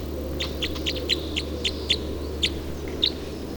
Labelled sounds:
Red Crossbill (Loxia curvirostra)
- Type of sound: flight call
- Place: Werdauer Forst, Sachsen, Germany
- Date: 2017-07-14
- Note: type C